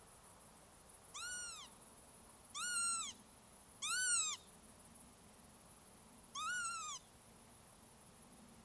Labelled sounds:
Northern Lapwing (Vanellus vanellus)
- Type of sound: call, flight call
- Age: juvenile, uncertain
- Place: bernissart, Belgium
- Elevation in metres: 20
- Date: 2020-07-29 23:30
- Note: Sounds trap. HP Filter 1000Hz, -6dB. EM172 + ZOOM H5